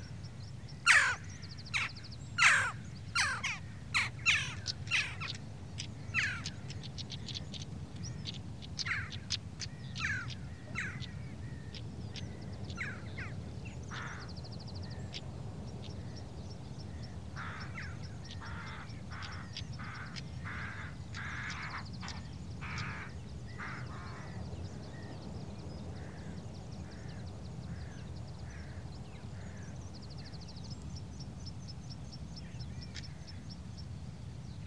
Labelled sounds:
Western Jackdaw (Coloeus monedula)
- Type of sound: flight call